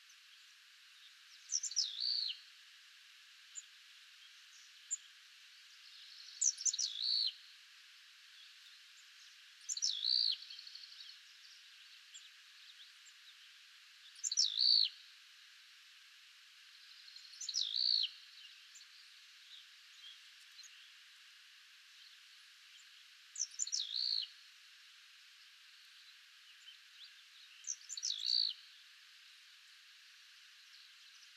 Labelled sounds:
Mexican Chickadee (Poecile sclateri)